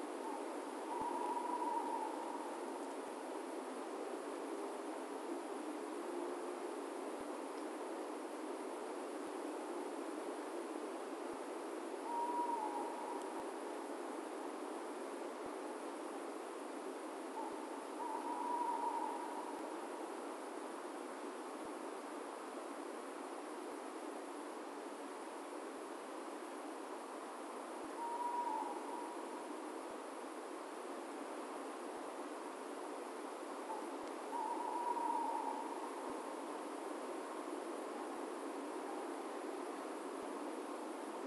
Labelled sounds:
Tawny Owl (Strix aluco)